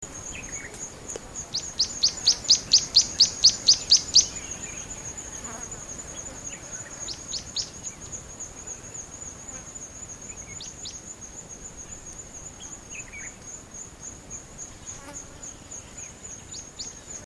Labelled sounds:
Tawny-flanked Prinia (Prinia subflava)
- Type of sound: call
- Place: Brindavan River Camp, Zambezi River, Zambia
- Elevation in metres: 1400
- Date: 2010-01-07